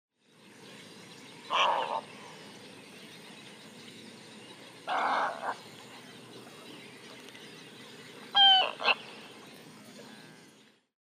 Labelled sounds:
Snowy Egret (Egretta thula)
- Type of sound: call
- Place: Viera Wetlands, Florida, United States
- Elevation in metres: 10
- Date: 2013-07-11 08:55